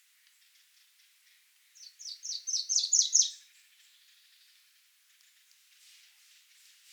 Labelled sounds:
Slate-throated Whitestart (Myioborus miniatus)
- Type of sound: song
- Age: adult
- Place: Buenavista de Cuéllar, Buenavista de Cuéllar, Guerrero, Mexico
- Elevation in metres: 1300
- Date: 2019-12-25 08:30
- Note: tascam DR-100mk3